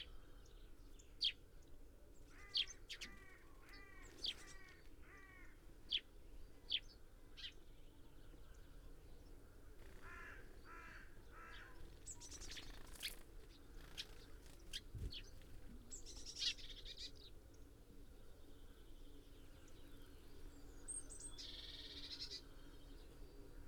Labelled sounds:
Eurasian Tree Sparrow (Passer montanus)
- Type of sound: call
- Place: Ryedale District (near Helperthorpe), North Yorkshire, England, United Kingdom
- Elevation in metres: 80
- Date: 2017-04-17 06:36